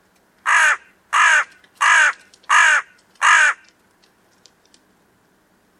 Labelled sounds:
Hooded Crow (Corvus cornix)
- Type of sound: call
- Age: adult
- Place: Berlin-Kreuzberg, Germany
- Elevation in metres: 40
- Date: 2022-08-03 08:22
- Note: Adult Hooded crow (Corvus cornix) calls. Urban enviroment with maple, poplar, basswood and plane trees, and also some bushes and lawns. Feeding place covered with gravel. 25°C, light wind sw, clear sky with a few clouds. WS853. Gain: 4.5 dB; NR: -9 dB; LPF: No; HPF: No. Bird ID verified by automatic wildlife camera